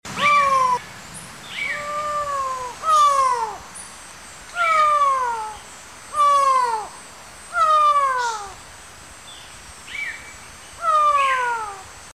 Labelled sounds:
Collared Forest Falcon (Micrastur semitorquatus)
- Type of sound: call
- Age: juvenile
- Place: Semaphore Hill Road, Panama
- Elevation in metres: 100
- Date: 2002-08-02
- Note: Two birds of the year calling